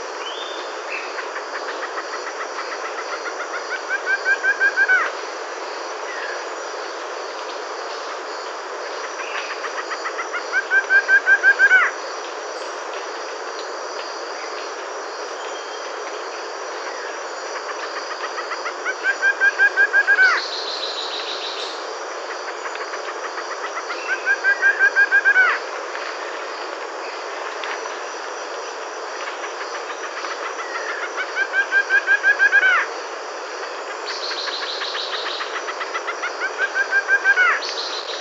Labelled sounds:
Plain-winged Antshrike (Thamnophilus schistaceus)
- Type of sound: song